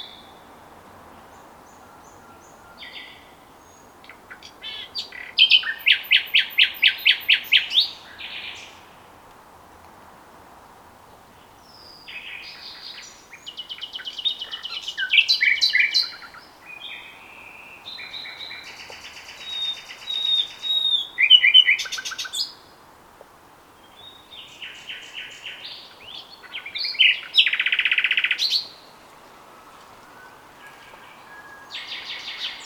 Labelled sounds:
Common Nightingale (Luscinia megarhynchos)
- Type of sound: song